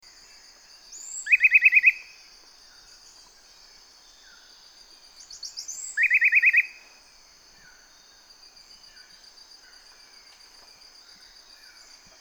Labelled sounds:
White-breasted Wood Wren (Henicorhina leucosticta)
- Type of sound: song
- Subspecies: hauxwelli
- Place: Wildsumaco, 5km NW Guagua Sumaco, Napo, Ecuador
- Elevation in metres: 1300
- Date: 2011-01-25 10:30